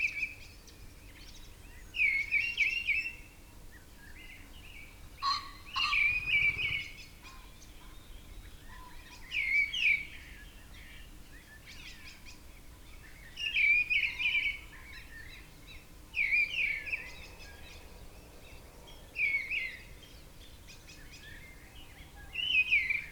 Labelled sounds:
Mistle Thrush (Turdus viscivorus)
- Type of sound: song